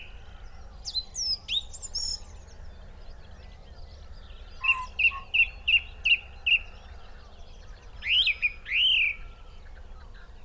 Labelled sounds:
Song Thrush (Turdus philomelos)
- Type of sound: song